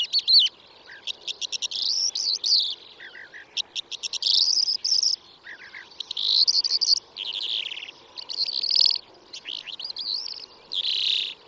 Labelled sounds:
Calandra Lark (Melanocorypha calandra)